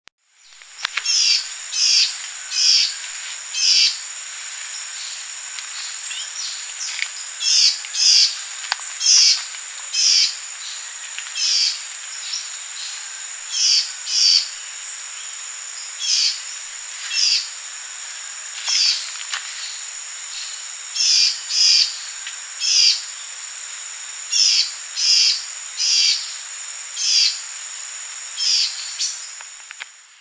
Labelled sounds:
Tawny-faced Gnatwren (Microbates cinereiventris)
- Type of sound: call
- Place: agua clara, Buenaventura, Valle del Cauca, Colombia
- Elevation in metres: 150
- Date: 2019-12-10 06:30